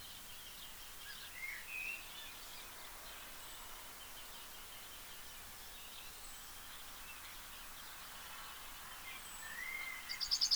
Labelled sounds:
Common Chaffinch (Fringilla coelebs)
- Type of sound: song